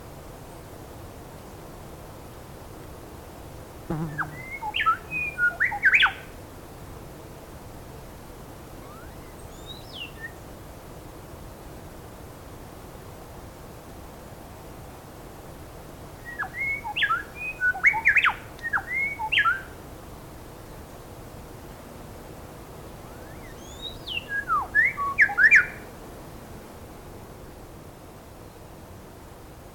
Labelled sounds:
Whiskered Wren (Pheugopedius mystacalis)